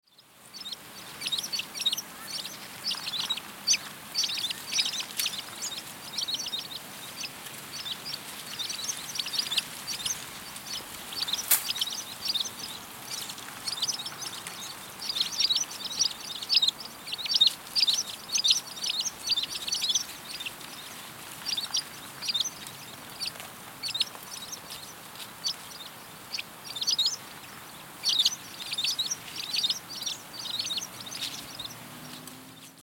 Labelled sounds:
American Tree Sparrow (Spizelloides arborea)
- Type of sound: call
- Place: Dordt College Prairie, Sioux, Iowa, United States
- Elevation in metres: 400
- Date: 2011-12-24 11:30
- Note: Flock calls from a wintering flock of about 20 individuals in a restored prairie. Distance to microphone ~5m